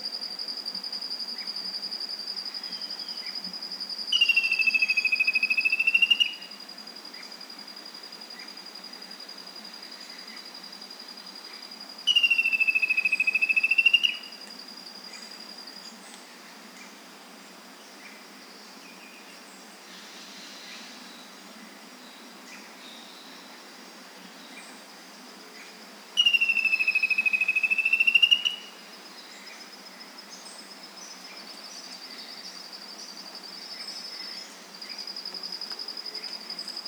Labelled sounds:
Rufous-capped Antthrush (Formicarius colma)
- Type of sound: song